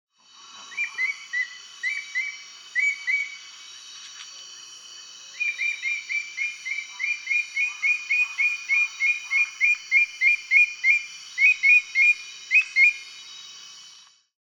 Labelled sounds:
Wallace's Hawk-Eagle (Nisaetus nanus)
- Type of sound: call
- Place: Rainforest Discovery Center, Sepilok, Sabah, Borneo, Malaysia
- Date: 2017-02-09 17:30